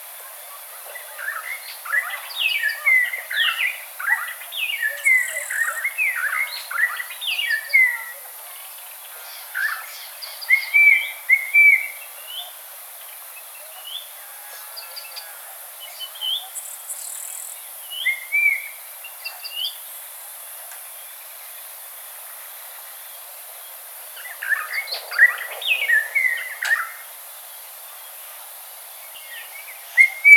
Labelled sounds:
Spotted Palm Thrush (Cichladusa guttata)
- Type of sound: song
- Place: Karatu, Arusha Region, Tanzania
- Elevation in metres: 1500
- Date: 2018-06-12 18:30